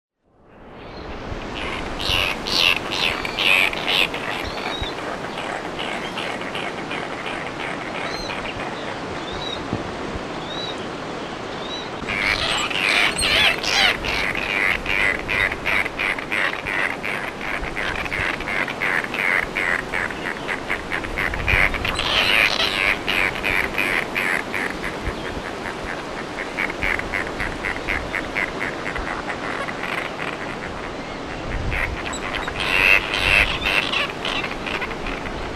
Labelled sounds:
White Tern (Gygis alba)
- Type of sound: song duet (male& female)
- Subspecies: alba
- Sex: female, male
- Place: baia dos golfinhos, Arquipelago de Fernando de Noronha, Pernambuco, Brazil
- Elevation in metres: 60
- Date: 2008-03-03 08:49
- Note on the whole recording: this vocalization precceeds the copula